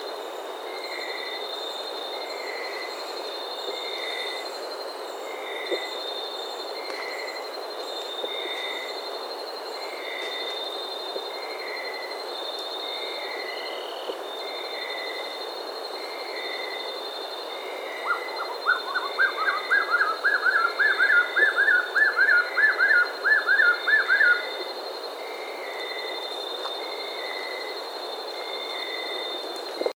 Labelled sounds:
Lyre-tailed Nightjar (Uropsalis lyra)
- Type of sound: song